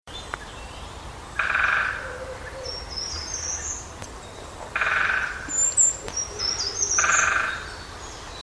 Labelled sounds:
Great Spotted Woodpecker (Dendrocopos major)
- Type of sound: drumming
- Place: Parque do Bom Jesus (near Braga), Braga, Braga, Portugal
- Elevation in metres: 400
- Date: 2018-04-18 09:17